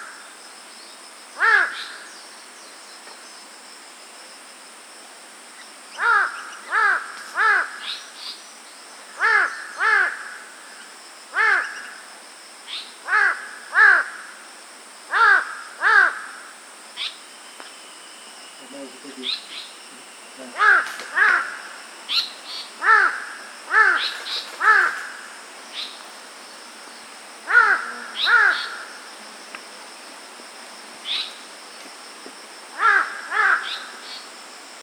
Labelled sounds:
Large-billed Crow (Corvus macrorhynchos)
- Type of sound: call